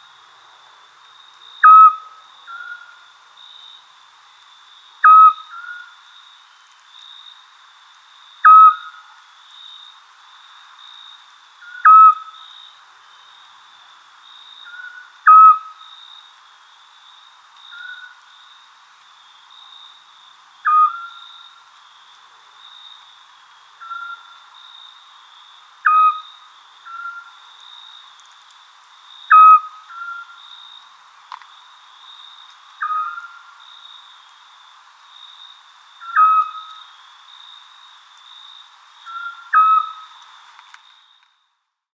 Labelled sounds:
Eurasian Scops Owl (Otus scops)
- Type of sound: song